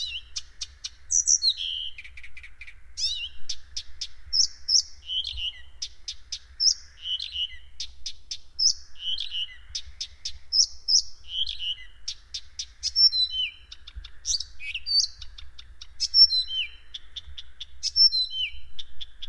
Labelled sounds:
Blyth's Reed Warbler (Acrocephalus dumetorum)